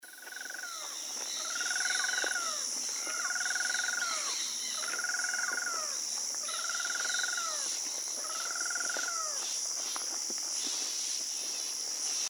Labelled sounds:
Ash-throated Crake (Mustelirallus albicollis)
- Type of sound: song
- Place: Pousada Caiman, Matto Grosso do Sul state, Brazil
- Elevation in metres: 190
- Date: 2006-03-16
- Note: Probably response to playback from unseen bird. No announcement was made after recording, so I can't make many comments here